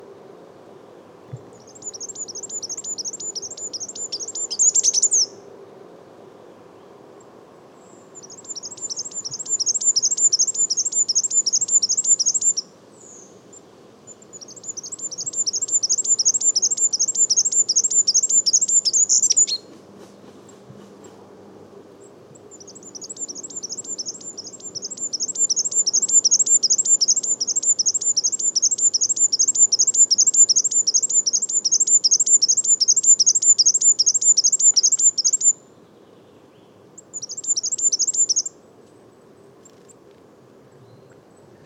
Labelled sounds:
Goldcrest (Regulus regulus)
- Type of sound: song
- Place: Ireland (near Knocks West), Limerick, County Limerick, Ireland
- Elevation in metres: 360
- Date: 2021-06-28 17:00